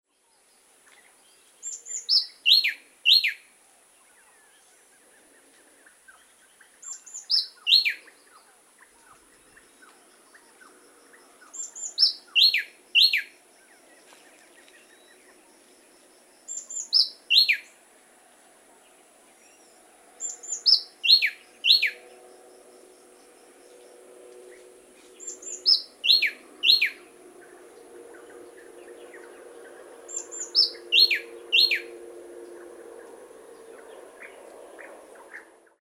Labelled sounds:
Buff-breasted Wren (Cantorchilus leucotis)
- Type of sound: song
- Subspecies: venezuelanus
- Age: adult
- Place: Riohacha, La Guajira, Colombia
- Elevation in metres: 0
- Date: 2023-10-22 09:00